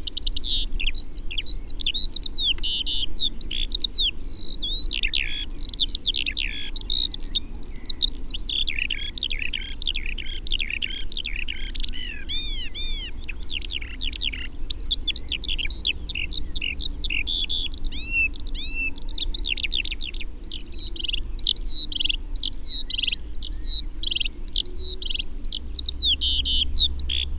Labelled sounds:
Eurasian Skylark (Alauda arvensis)
- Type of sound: song